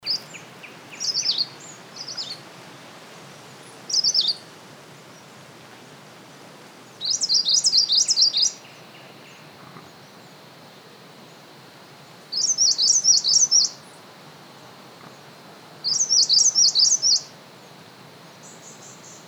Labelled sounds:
Blyth's Leaf Warbler (Phylloscopus reguloides)
- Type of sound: call, song
- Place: Bokor National Park (2), Kampot Province, Cambodia
- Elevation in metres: 950
- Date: 2013-03-03 07:44
- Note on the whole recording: Same individual as on XC157250, in response to playback. The first vocalisations on this cut would appear to be calls